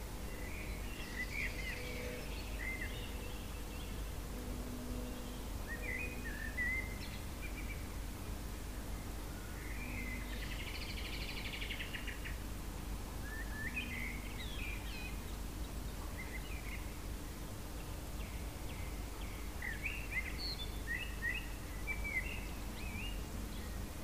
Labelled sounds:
Common Blackbird (Turdus merula)
- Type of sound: call
- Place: Roosendaal, Roosendaal, Noord-Brabant, Netherlands
- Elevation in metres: 10
- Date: 2020-04-19 05:09